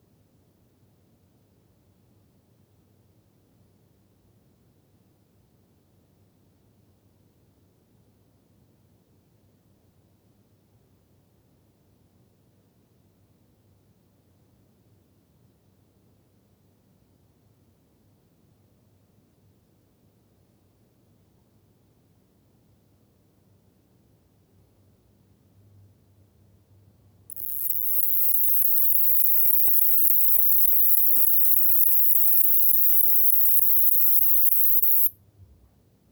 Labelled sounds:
Valentin's Saddle Bush-cricket (Pycnogaster valentini)
- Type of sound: calling song